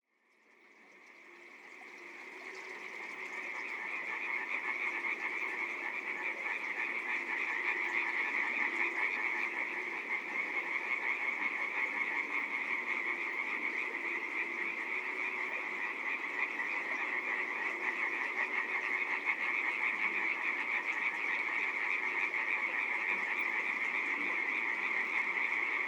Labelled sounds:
Common Tree Frog (Hyla arborea)
- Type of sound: advertisement call
- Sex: male
- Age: adult
- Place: Arrondissement de Pontivy (near Campénéac), Morbihan, Brittany, La Motte ouest, France
- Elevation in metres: 80
- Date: 2024-04-05 23:25